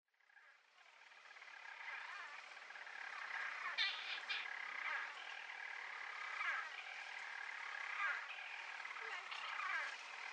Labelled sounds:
European Storm Petrel (Hydrobates pelagicus)
- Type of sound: call, flight call, song
- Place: Montaña Clara, Lanzarote, Las Palmas, Canary Islands, Spain
- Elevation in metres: 200
- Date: 2021-06-11 01:00